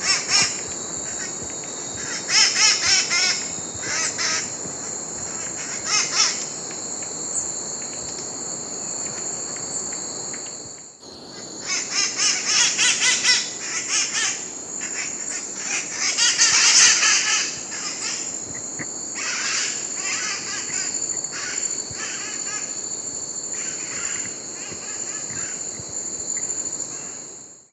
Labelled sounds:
Red-masked Parakeet (Psittacara erythrogenys)
- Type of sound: call